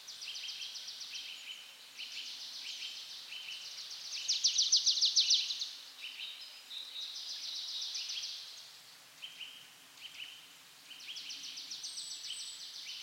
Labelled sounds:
Marsh Tit (Poecile palustris)